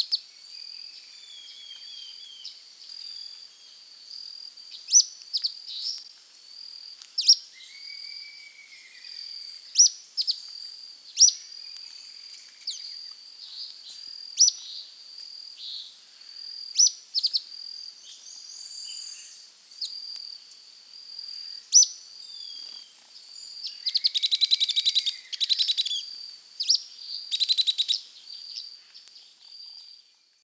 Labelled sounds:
Grey Elaenia (Myiopagis caniceps)